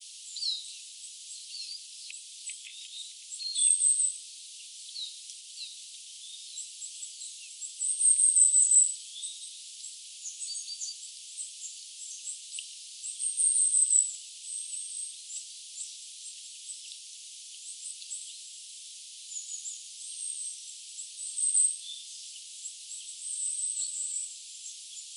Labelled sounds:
Eurasian Siskin (Spinus spinus)
- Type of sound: call
- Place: Siebentischwald, Augsburg, Bavarian Swabia, Bavaria, Germany
- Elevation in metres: 500
- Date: 2014-10-25 09:00
- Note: In a "River-side-forest area" in mixed forest --- Gold Crest: 'call'